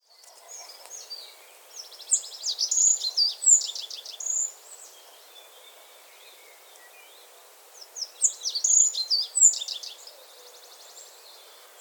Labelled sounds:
Rock Bunting (Emberiza cia)
- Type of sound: song
- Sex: male
- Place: Saint-Denis, Aosta Valley, Aosta, Italy
- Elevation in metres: 1100
- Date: 2022-06-03 08:22